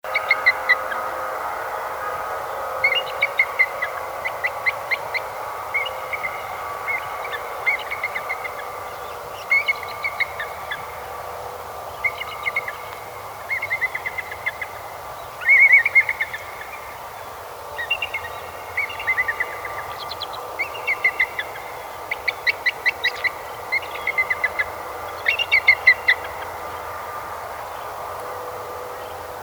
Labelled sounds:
Bald Eagle (Haliaeetus leucocephalus)
- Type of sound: call
- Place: Occoquan Bay NWR, Prince William County, Virginia, United States
- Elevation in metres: 0
- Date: 2018-12-03 14:00
- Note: Pair about 200ft away on nest platform tower in the middle of a grassland. The calling individual (female I think) was perched and began calling with head raised as the other bird flew in and landed